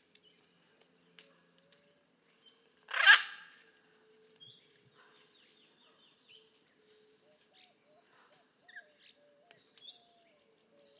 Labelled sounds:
Military Macaw (Ara militaris)
- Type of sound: call